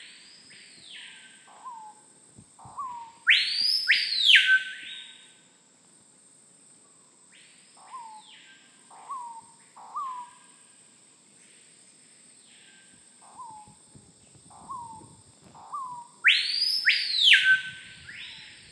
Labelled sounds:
Screaming Piha (Lipaugus vociferans)
- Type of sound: song